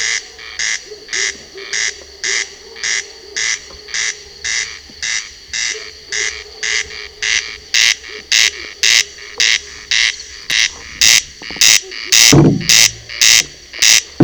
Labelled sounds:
Corn Crake (Crex crex)
- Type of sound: song